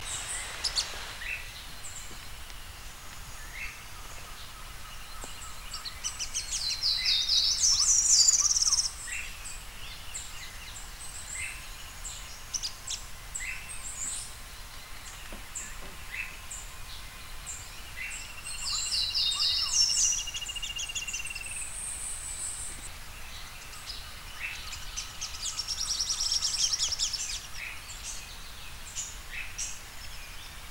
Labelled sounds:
Bay-ringed Tyrannulet (Phylloscartes sylviolus)
- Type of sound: call
- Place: Intervales National Park, Sao Paulo, Brazil
- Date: 2004-08-05 06:45
- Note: ID certainty 100%. (Archiv. tape 330 side B track 17 seq. A)